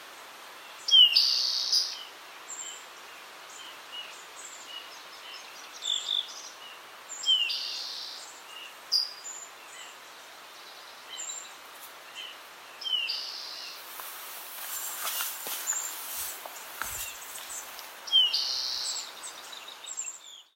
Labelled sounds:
Spotted Towhee (Pipilo maculatus)
- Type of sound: song
- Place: Putah Creek Riparian Area, Davis, Yolo Cty, California, United States
- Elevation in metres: 20
- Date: 2020-05-22 07:00